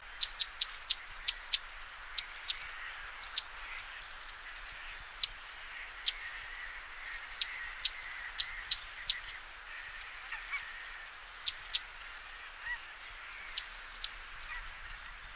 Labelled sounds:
Verdin (Auriparus flaviceps)